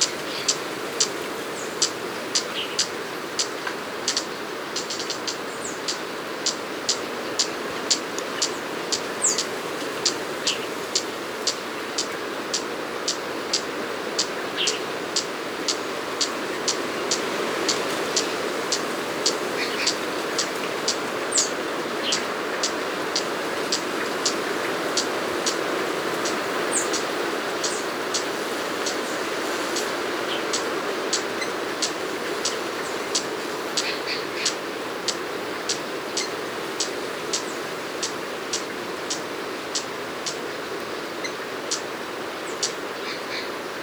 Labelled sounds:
Diamantina Sabrewing (Campylopterus diamantinensis)
- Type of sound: call